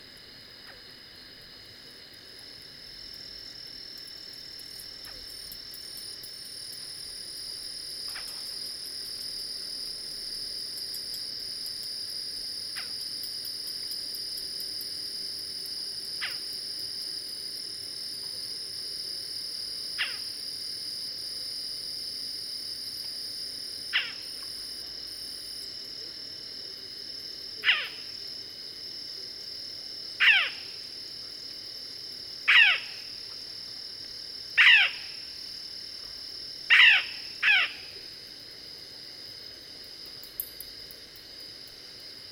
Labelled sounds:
Australian Owlet-nightjar (Aegotheles cristatus)
- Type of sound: song
- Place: Kakadu National Park (near Kakadu), Northern Territory, Australia
- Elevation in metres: 10
- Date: 2012-10-25 05:30
- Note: Begins softly and gradually increases in volume